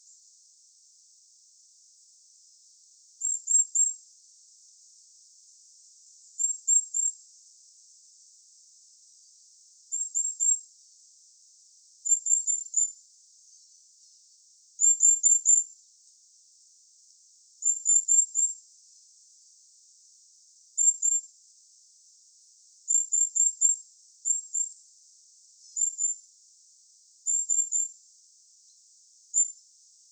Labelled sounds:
Common Firecrest (Regulus ignicapilla)
- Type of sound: contact call